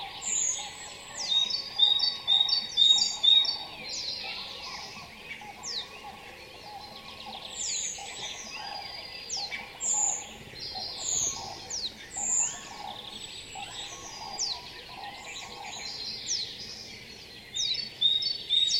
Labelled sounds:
Common Crane (Grus grus)
- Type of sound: song